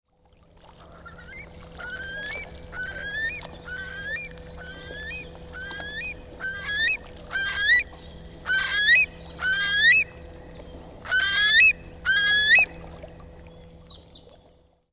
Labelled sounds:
Eurasian Curlew (Numenius arquata)
- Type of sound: flight call
- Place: Praia de Mañóns, Boiro, Galicia, Spain
- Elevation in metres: 0
- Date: 2022-12-06 13:30